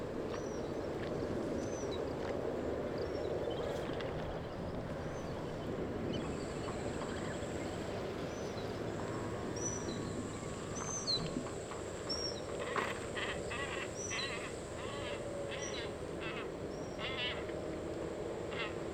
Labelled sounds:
Western Marsh Harrier (Circus aeruginosus)
- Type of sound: call
- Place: Al Arida, Jazan, Saudi Arabia
- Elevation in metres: 170
- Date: 2024-02-28 16:30